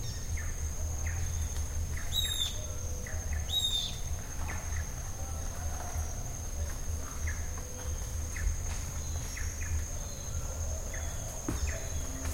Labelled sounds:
Grey-crowned Flatbill (Tolmomyias poliocephalus)
- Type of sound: song
- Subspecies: sclateri
- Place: Campos de Bragança, Para, Brazil
- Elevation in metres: 10
- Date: 2013-10-07 07:00
- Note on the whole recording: secondary forest, also Black-handed Tamarins (Saguinus midas niger)